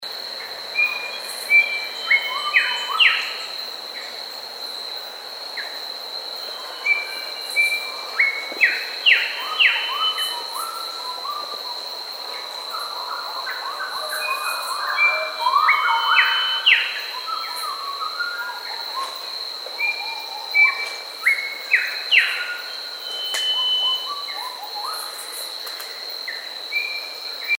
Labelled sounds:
Grey Whistler (Pachycephala simplex)
- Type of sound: song
- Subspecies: brunnescens
- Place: Varirata National Park, National Capital District, Papua New Guinea
- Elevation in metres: 750
- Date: 2007-07-01 06:29
- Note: This is now called Gray-headed Whistler P. griseiceps